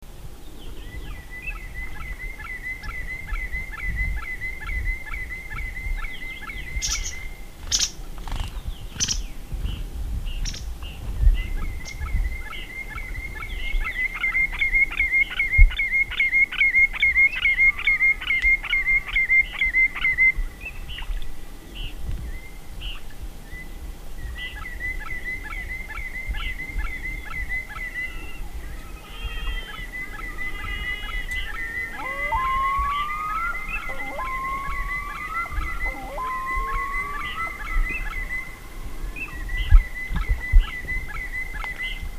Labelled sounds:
Common Greenshank (Tringa nebularia)
- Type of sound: alarm call, call, flight call
- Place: Milkovsky District, Kamchatka Krai, Russian Federation
- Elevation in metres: 60
- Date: 2008-06-12 05:30